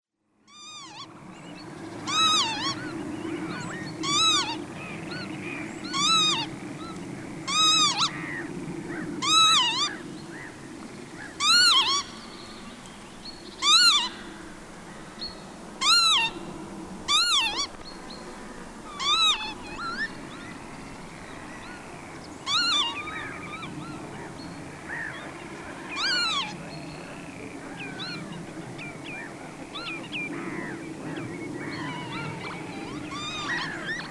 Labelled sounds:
Northern Lapwing (Vanellus vanellus)
- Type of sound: flight call
- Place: Gorbacz Nature Reserve, Podlaskie Voivodeship, Poland
- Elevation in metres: 140
- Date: 2017-05-14 14:00